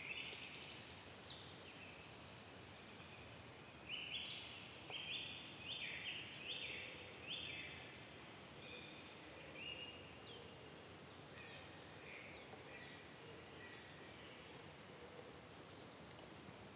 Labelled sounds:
Song Thrush (Turdus philomelos)
- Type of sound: song